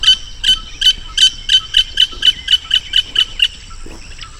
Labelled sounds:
Nubian Woodpecker (Campethera nubica)
- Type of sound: call
- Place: Rwakobo, Nyabushozi, Kiruhura, Western Region, Uganda
- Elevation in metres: 1300
- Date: 2020-03-01 09:00